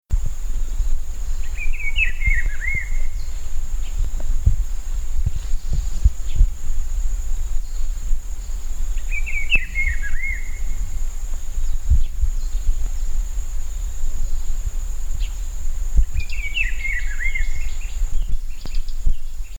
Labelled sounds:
Black-billed Peppershrike (Cyclarhis nigrirostris)
- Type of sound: song
- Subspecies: atrirostris
- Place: 23 km W Lita, Esmeraldas, Ecuador
- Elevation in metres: 700
- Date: 2003-10-26 13:30